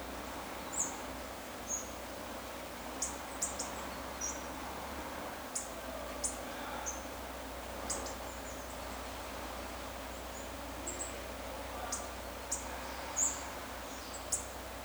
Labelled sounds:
Hawfinch (Coccothraustes coccothraustes)
- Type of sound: call
- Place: Aichtal, Stuttgart, Baden-Württemberg, Germany
- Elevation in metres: 380
- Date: 2024-02-26 08:53